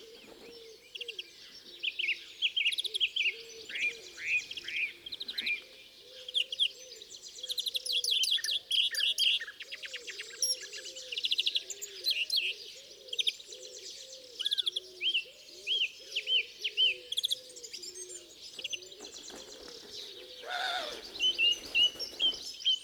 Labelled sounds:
European Greenfinch (Chloris chloris)